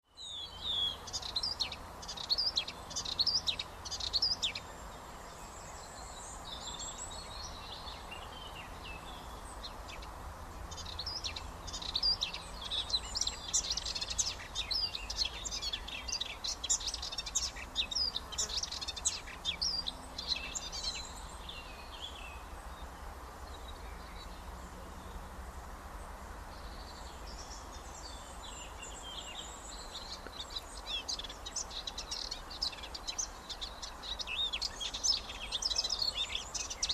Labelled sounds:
Melodious Warbler (Hippolais polyglotta)
- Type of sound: song
- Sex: male
- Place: Sete Fontes, São Victor (near Braga) Braga, Portugal
- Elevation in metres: 220
- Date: 2020-05-18 9:58